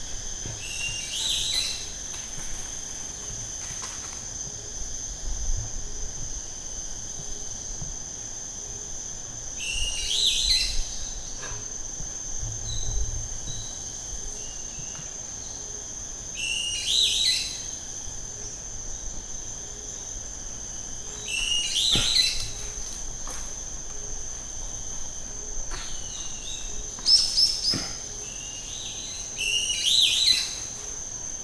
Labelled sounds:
Brown-eared Bulbul (Hypsipetes amaurotis)
- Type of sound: call
- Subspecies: nagamichii
- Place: Orchid Island, Taiwan
- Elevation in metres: 60
- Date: 2020-04-17 14:00